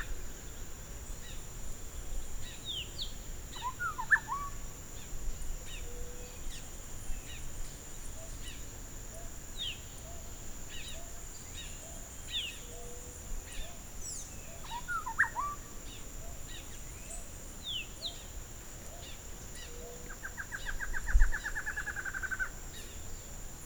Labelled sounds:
Black-bellied Wren (Pheugopedius fasciatoventris)
- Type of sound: song